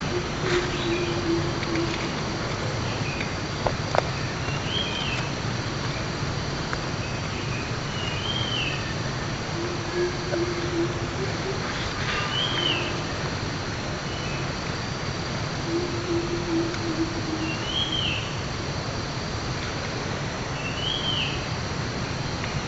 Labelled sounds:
Greater Coucal (Centropus sinensis)
- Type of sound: song
- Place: Lao Cai, Vietnam
- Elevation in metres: 160
- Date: 2009-04-09 06:00